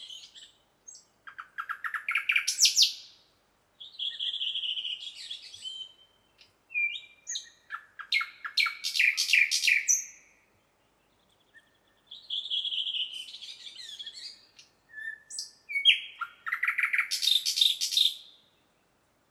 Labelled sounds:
Thrush Nightingale (Luscinia luscinia)
- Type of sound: song